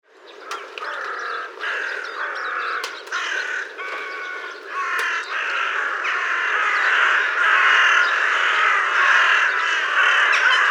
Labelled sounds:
Hooded Crow (Corvus cornix)
- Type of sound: song
- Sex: female, male
- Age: adult
- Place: Warszawa, mazowieckie, Poland
- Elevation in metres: 80
- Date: 2024-01-17 9:00
- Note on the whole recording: Mating flock